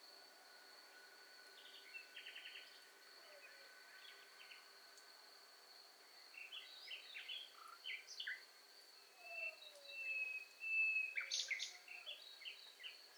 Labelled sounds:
Common Nightingale (Luscinia megarhynchos)